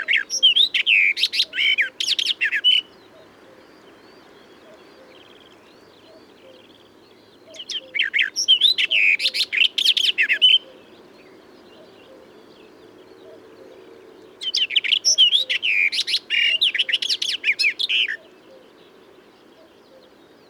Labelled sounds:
Barred Warbler (Curruca nisoria)
- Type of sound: song